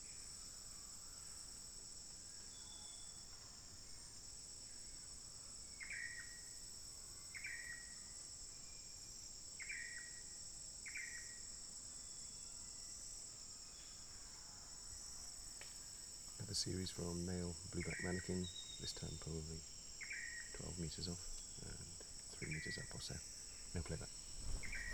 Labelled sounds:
Blue-backed Manakin (Chiroxiphia pareola)
- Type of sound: call